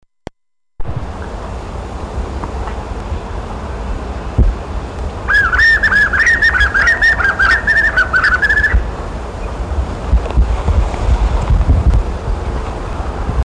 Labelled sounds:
White-eared Puffbird (Nystalus chacuru)
- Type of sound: song
- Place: Near Puente Sahuinte, below Abancay, Peru
- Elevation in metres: 1875
- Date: 2008-06-27 07:30